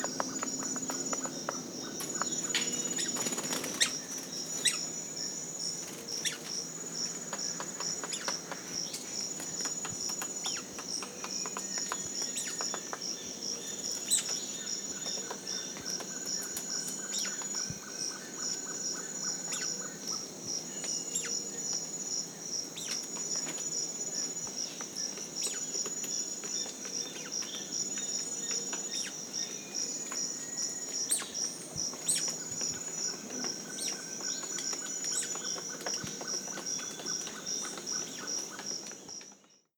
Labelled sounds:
Red-rumped Woodpecker (Veniliornis kirkii)
- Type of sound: call
- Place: Rio Claro, Doradal, Antioquia, Colombia
- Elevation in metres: 400
- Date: 2018-07-14 07:00
- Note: faint calls given while feeding and foraging